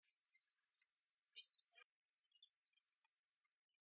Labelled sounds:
European Serin (Serinus serinus)
- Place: Telpost Vogelwacht Uden (near Schaijk), Landerd, Noord-Brabant, Netherlands
- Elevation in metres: 20
- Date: 2022-10-07 12:07